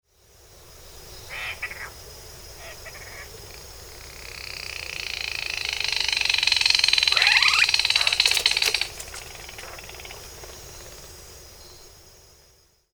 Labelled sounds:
Squirrel Cuckoo (Piaya cayana)
- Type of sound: subsong
- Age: adult
- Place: Queimados, Rio de Janeiro, Brazil
- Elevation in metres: 60
- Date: 2020-08-23 09:37